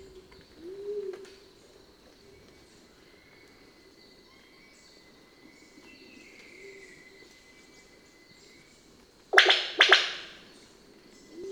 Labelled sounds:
Black Sicklebill (Epimachus fastosus)
- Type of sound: call, song
- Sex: male
- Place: Arfak Mountains, Vogelkop, Papua, Indonesia
- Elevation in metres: 1400
- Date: 2014-12-24 15:20
- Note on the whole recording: Male in display. Background White-bibbed Fruit-dove is splitt in the new Birds of New Guinea to Mountain Fruit-Dove Ptilinopus bellus. Recorded at Japan Camp